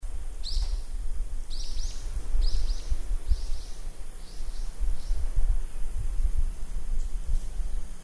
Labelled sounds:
Brown-eared Bulbul (Hypsipetes amaurotis)
- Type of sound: flight call
- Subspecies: nagamichii
- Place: Lanyu Township, Taitung County, Taiwan Province, Taiwan
- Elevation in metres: 60
- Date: 2015-04-14 11:06